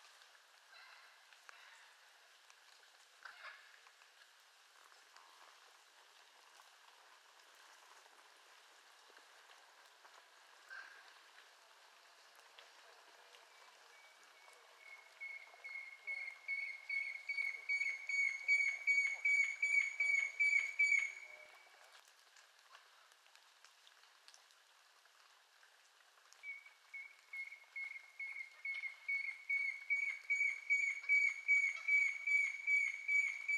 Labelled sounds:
Eared Quetzal (Euptilotis neoxenus)
- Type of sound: song